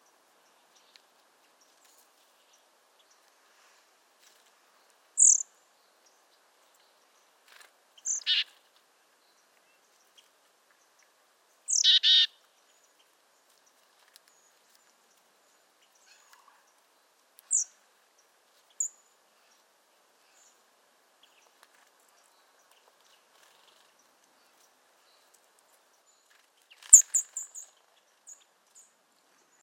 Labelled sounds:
Mexican Chickadee (Poecile sclateri)
- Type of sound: call